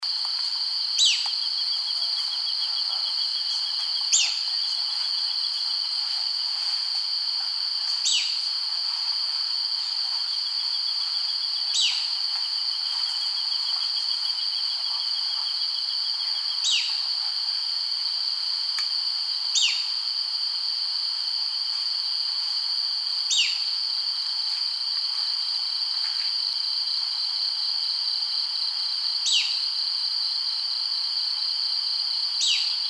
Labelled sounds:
Yellow-throated Spadebill (Platyrinchus flavigularis)
- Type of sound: call
- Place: RNA Reinita Cielo Azul, San Vicente de Chucuri, Santander, Colombia
- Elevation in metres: 1750
- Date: 2007-06-16 08:41